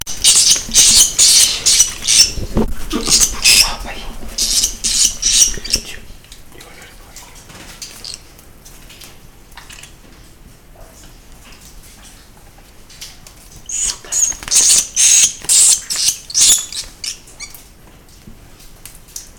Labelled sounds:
White-rumped Swiftlet (Aerodramus spodiopygius)
- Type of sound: alarm call
- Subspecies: reichenowi
- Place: Aketatagapa Cave, Rotokas, Autonomous Region of Bougainville, Papua New Guinea
- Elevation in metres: 1100
- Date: 2014-05-30 15:30
- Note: This species was observed nesting in a cave through which drained an ephemeral stream. A bird was captured by hand from its nest by one of my porters. I recorded this alarm call from the captured bird and photographed it. I returned to the cave two days later to record it echolocating. A photograph was taken of the bird and its nest. No measurements were taken. It is tentatively identified as spodiopygius until I can compare photo with both spodiopygius and orientalis specimens